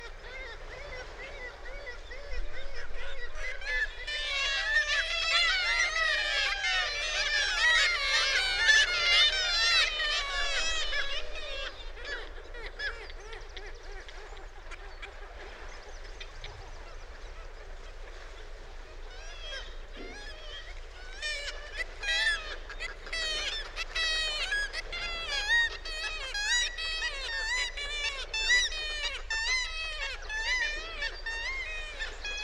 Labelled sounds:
Black-legged Kittiwake (Rissa tridactyla)
- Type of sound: call
- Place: Wicklow, County Wicklow, Ireland
- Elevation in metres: 0
- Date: 2022-05-02 3:14